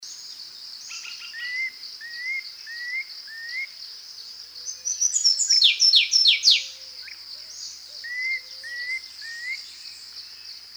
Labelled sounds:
Planalto Tyrannulet (Phyllomyias fasciatus)
- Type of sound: call
- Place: Pirapora, MG. Córrego dos Ovos, Brazil
- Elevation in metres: 500
- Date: 1999-12-17 06:30
- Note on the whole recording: gallery forest